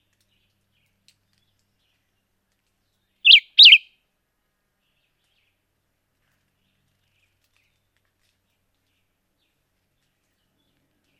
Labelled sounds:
Black-whiskered Vireo (Vireo altiloquus)
- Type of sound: song